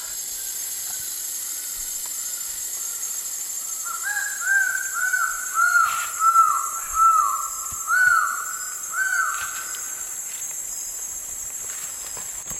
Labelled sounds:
Greater Bird-of-paradise (Paradisaea apoda)
- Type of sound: call
- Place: km 17 Kiunga-Tabubil road, Western Province, Papua New Guinea
- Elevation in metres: 70
- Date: 2019-09-06 16:30
- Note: Call from single individual on path 50 meters from road